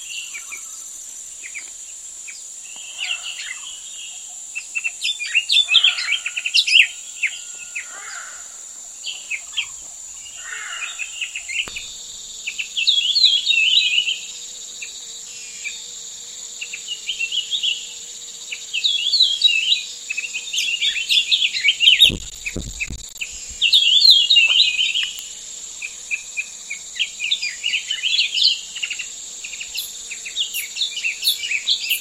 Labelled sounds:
Puff-backed Bulbul (Euptilotus eutilotus)
- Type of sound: song